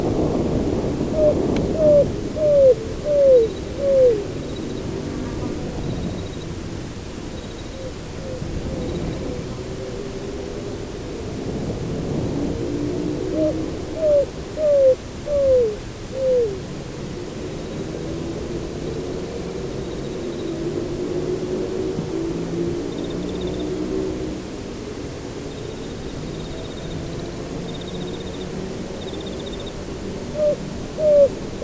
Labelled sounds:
Greater Roadrunner (Geococcyx californianus)
- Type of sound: call
- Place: Bob's Gap, Los Angeles County, California, United States
- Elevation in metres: 1200
- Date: 2018-04-08 09:59
- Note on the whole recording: Two greater roadrunners. The microphone was aimed at one on top of a cliff at a range of about 50 meters. The second bird was behind me. Equipment: Sony PCM-M10 recorder, Sennheiser ME62 microphone, and a Telinga 0.56 m parabolic dish. Edits: trimmed and normalized to -3 dB